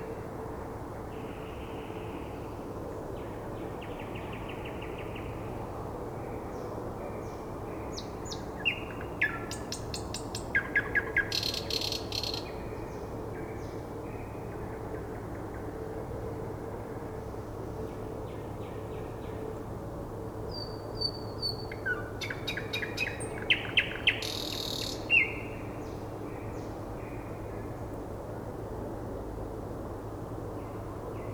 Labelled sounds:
Thrush Nightingale (Luscinia luscinia)
- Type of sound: song